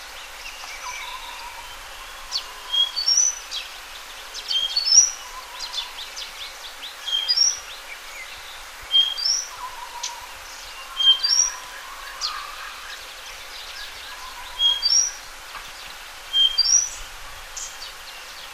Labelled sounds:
Large-billed Leaf Warbler (Phylloscopus magnirostris)
- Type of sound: call
- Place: Arrenga Pool, Nuwara Eliya, Central Province, Sri Lanka
- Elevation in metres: 2200
- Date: 2007-03-11 08:00
- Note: At least two in small trees, around small pond at km 23-24